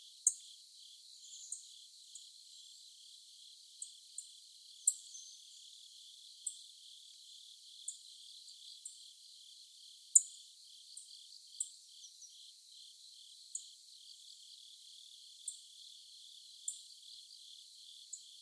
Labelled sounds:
Yellow-throated Bunting (Emberiza elegans)
- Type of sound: call